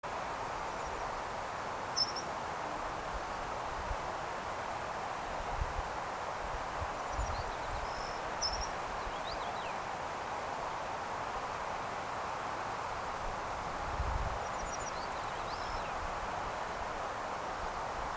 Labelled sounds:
Siberian Accentor (Prunella montanella)
- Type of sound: call
- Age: adult
- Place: Momskiy Natsional'nyy Ulus, Sakha Republic, Russian Federation
- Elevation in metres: 1200
- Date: 2021-06-28 08:00